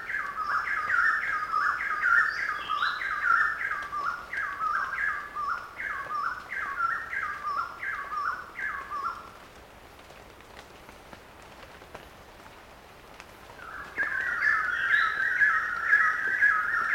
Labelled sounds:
Chestnut Wood Quail (Odontophorus hyperythrus)
- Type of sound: song